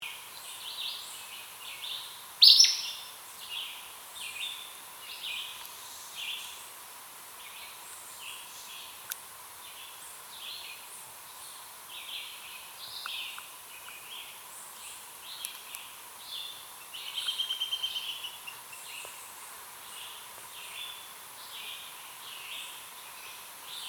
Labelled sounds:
Acadian Flycatcher (Empidonax virescens)
- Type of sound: call, song
- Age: adult
- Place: Tama (near Burlington), Des Moines, Iowa, United States
- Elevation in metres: 220
- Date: 2020-07-23 16:30
- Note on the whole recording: About 10m away in deciduous forest. Twittering call at about 0:17 is also the ACFL